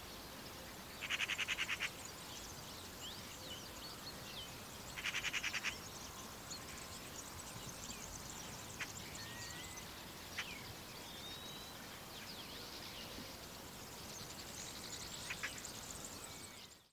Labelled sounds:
Eurasian Magpie (Pica pica)